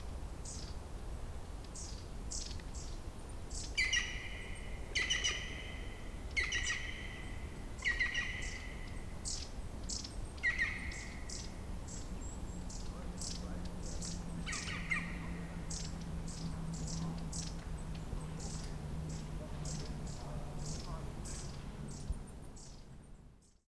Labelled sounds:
Long-tailed Tit (Aegithalos caudatus)
- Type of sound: call